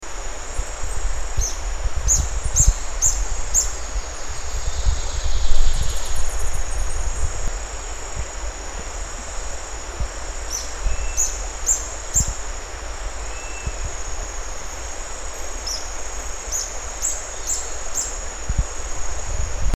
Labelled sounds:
Yellow-margined Flatbill (Tolmomyias flavotectus)
- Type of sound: Song
- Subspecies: flavotectus
- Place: El canon del Rio Claro, Antioquia, Colombia
- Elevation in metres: 600
- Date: 2008-02-06 07:25
- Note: ssp. flavotectus sometimes split (as Yellow-margined flatbill, leaving assimilis east of the Andes as Zimmer's flatbill). Note the pause after the first note and compare to the other recs on XC (sonograms)